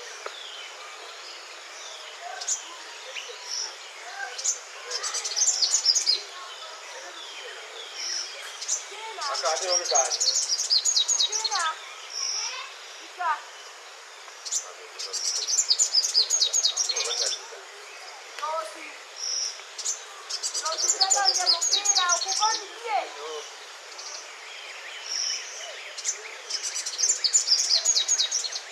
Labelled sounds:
Olive-bellied Sunbird (Cinnyris chloropygius)
- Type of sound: song